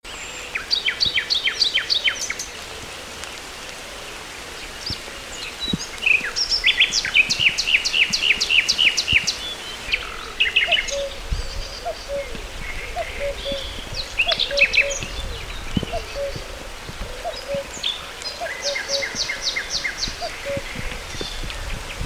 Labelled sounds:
Common Cuckoo (Cuculus canorus)
- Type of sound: call
- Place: Apaj, Ráckeve District, Pest County, Hungary
- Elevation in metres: 90
- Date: 2021-05-22 8:13